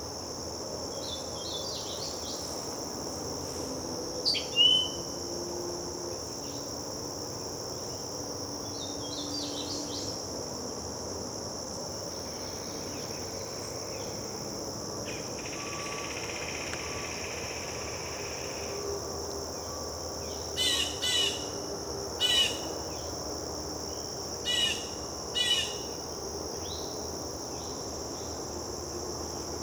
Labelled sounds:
Eastern Towhee (Pipilo erythrophthalmus)